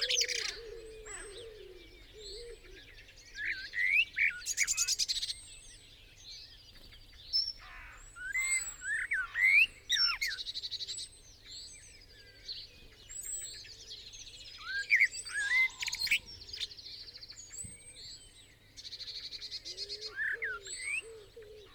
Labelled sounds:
Common Blackbird (Turdus merula)